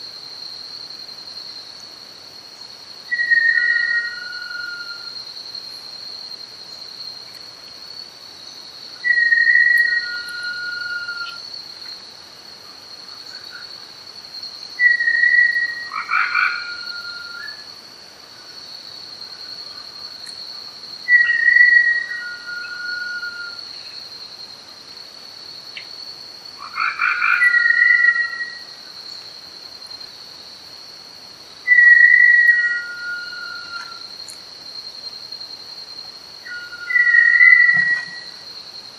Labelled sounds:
Little Tinamou (Crypturellus soui)
- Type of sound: song